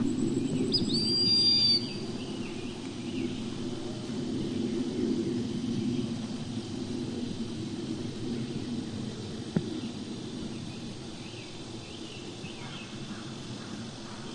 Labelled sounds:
Broad-winged Hawk (Buteo platypterus)
- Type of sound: alarm call, call
- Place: Morris County Texas - Slaton Cemetery, United States
- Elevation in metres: 34
- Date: 2010-07-15 14:00
- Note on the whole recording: There were 2 adult hawks and at least one immature. The adults were circling overhead and warning me